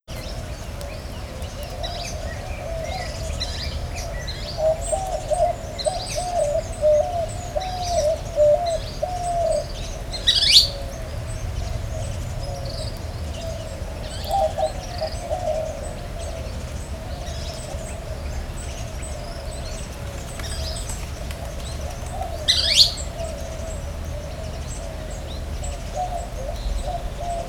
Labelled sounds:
White-winged Dove (Zenaida asiatica)
- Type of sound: song
- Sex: male
- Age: adult
- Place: El Pedregal Nature Lodge, Álamos, Sonora, Mexico
- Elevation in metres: 420
- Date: 2022-08-13 09:00